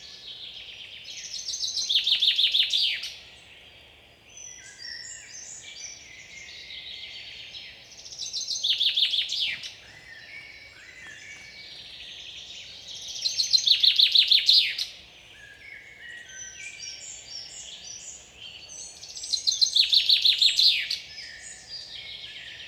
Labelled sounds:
Common Chaffinch (Fringilla coelebs)
- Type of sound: song